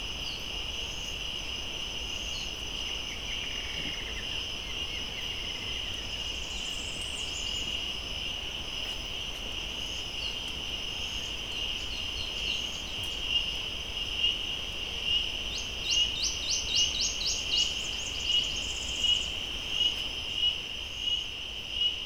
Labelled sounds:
Plain Xenops (Xenops minutus)